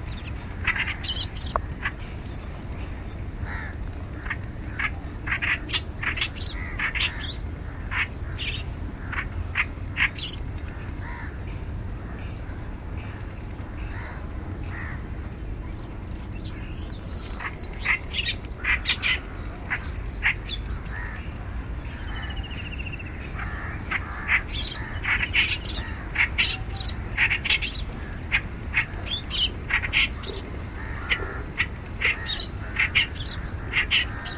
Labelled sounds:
Clamorous Reed Warbler (Acrocephalus stentoreus)
- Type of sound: song